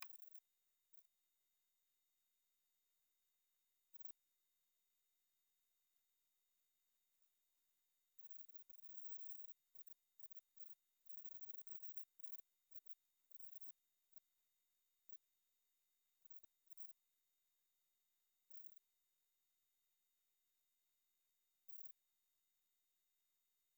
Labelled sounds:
Mercantour Alpine Bush-cricket (Anonconotus mercantouri)
- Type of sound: searching song
- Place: Arrondissement de Nice (near Belvédère), Alpes-Maritimes, Provence-Alpes-Côte d'Azur, France
- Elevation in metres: 2200
- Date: 2022-08-26 10:00